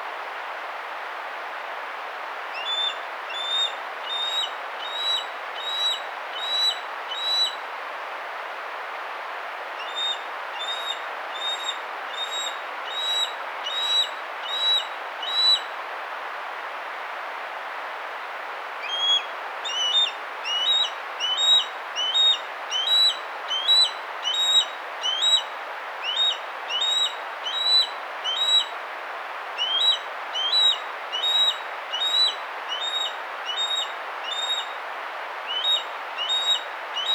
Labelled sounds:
Harris's Hawk (Parabuteo unicinctus)